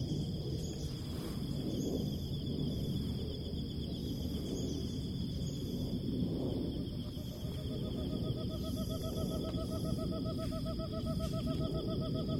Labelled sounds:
Cinnamon Screech Owl (Megascops petersoni)
- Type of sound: song